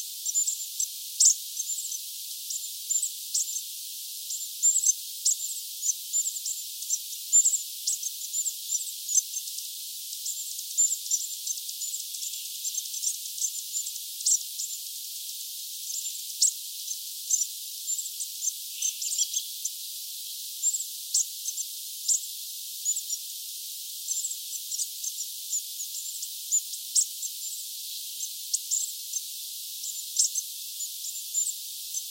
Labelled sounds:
American Bushtit (Psaltriparus minimus)
- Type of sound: call